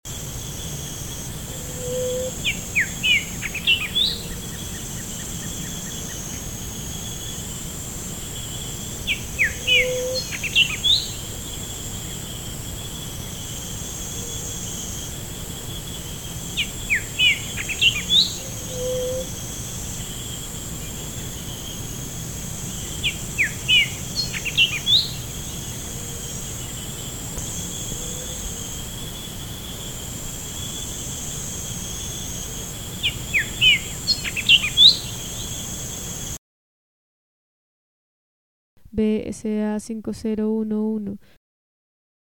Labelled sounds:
Olivaceous Saltator (Saltator olivascens)
- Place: Isla de Tierra Bomba, Colombia
- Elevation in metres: 100
- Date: 1996-01-08